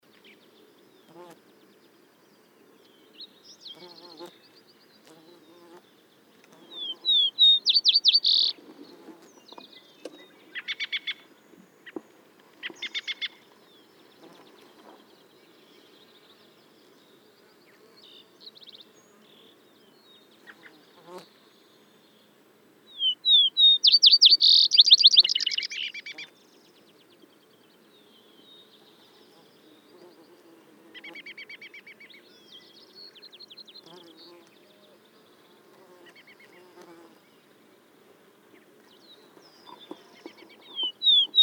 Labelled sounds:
Vesper Sparrow (Pooecetes gramineus)
- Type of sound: song
- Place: Goat Creek, Elko County, Nevada, United States
- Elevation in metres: 2000
- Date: 2019-06-12 07:24